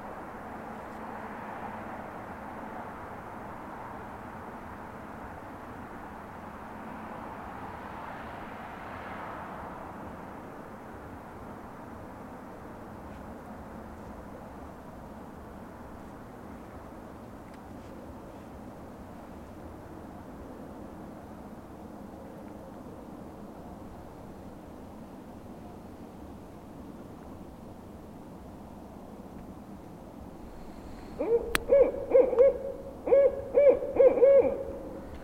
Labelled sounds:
Barred Owl (Strix varia)
- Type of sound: song